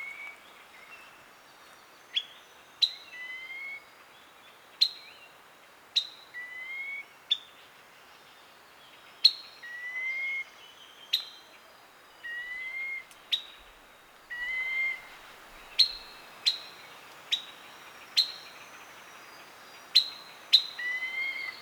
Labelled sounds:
Streaked Wren-Babbler (Gypsophila brevicaudata)
- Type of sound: alarm call